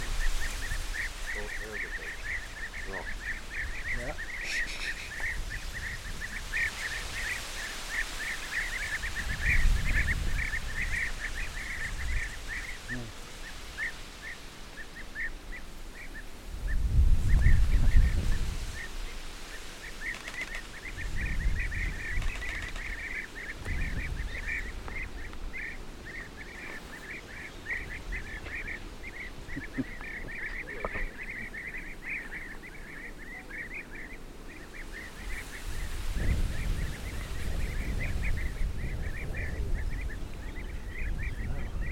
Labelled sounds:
European Bee-eater (Merops apiaster)
- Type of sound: call, flight call
- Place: Lower Moors, St Mary's, Isles of Scilly, England, United Kingdom
- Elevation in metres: 10
- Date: 2023-07-02 14:00